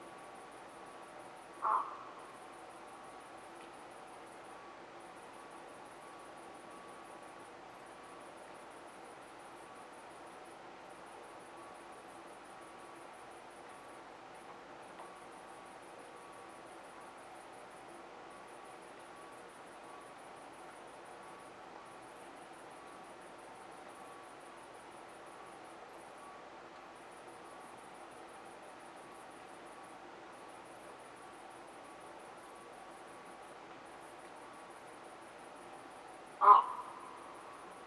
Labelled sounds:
Eurasian Bittern (Botaurus stellaris)
- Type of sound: flight call
- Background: Mallard (Anas platyrhynchos)
- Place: Hov, Uppsala, Uppsala län, Sweden
- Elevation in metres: 30
- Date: 2021-08-16 02:14
- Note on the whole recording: Our cat, the colonel, appears in the end of the recording, namned after the Djunglebook and sounds more of a dog!